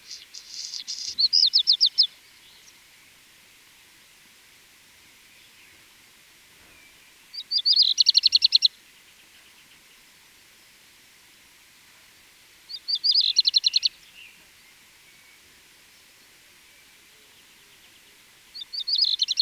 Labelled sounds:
Black Redstart (Phoenicurus ochruros)